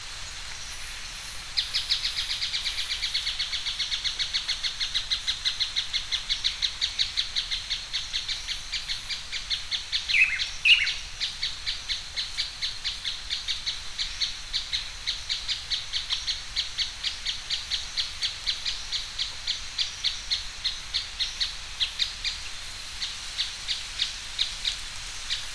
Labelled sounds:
Striated Softtail (Thripophaga macroura)
- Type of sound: call
- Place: Boa Nova humid area, Bahia, Brazil
- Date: 2004-02-05 17:00
- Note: ID certainty 80%. (Archiv. tape 308 side A track 35 seq. A)